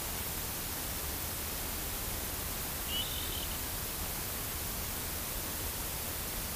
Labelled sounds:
Water Rail (Rallus aquaticus)
- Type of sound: call, flight call, nocturnal flight call
- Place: Filey, North Yorkshire, England, United Kingdom
- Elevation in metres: 40
- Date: 2022-04-18 23:24